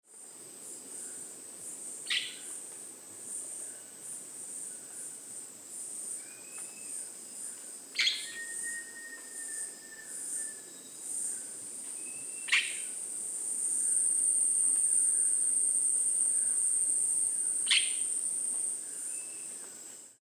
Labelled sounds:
Blue-headed Parrot (Pionus menstruus)
- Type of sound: call
- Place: El Valle-Utría National Park Trail, Colombia
- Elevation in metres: 30
- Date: 2017-01-29 09:52